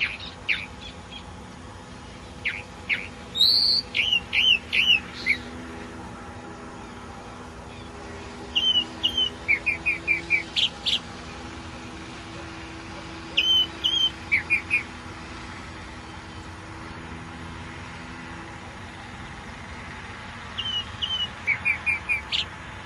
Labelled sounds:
Chalk-browed Mockingbird (Mimus saturninus)
- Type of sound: song